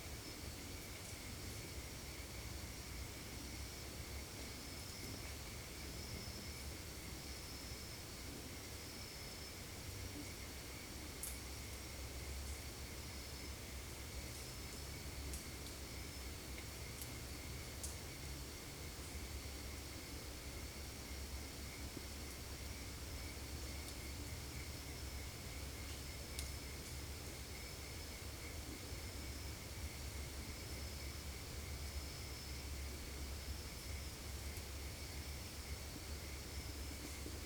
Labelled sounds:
Black-banded Owl (Strix huhula)